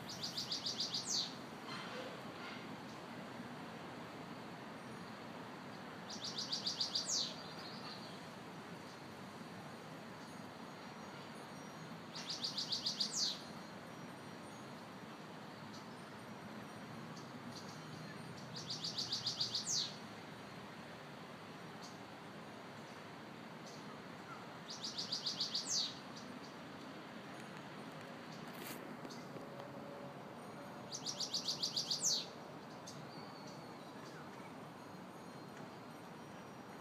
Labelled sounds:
Dark-eyed Junco (Junco hyemalis)
- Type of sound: song